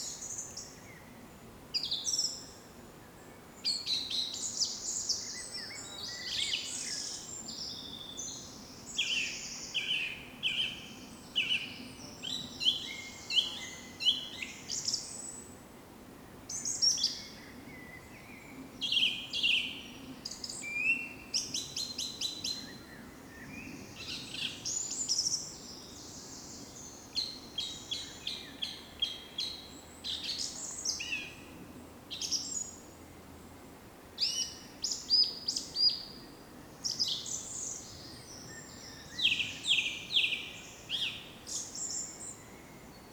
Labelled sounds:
Song Thrush (Turdus philomelos)
- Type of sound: song